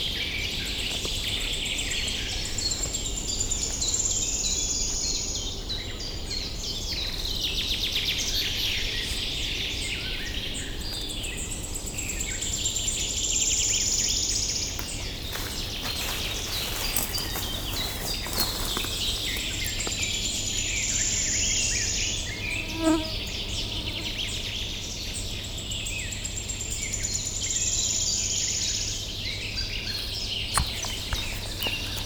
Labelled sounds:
Wood Warbler (Phylloscopus sibilatrix)
- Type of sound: song